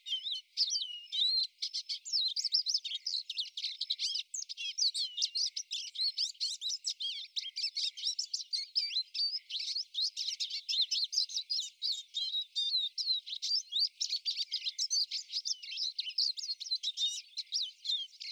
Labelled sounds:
Lesser Goldfinch (Spinus psaltria)
- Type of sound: song